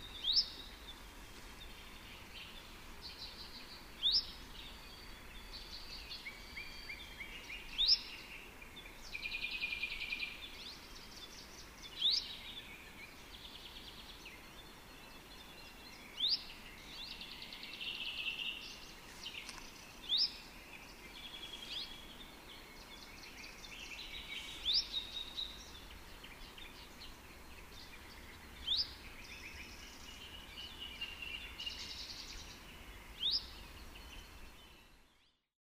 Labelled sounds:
Common Rosefinch (Carpodacus erythrinus)
- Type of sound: song and call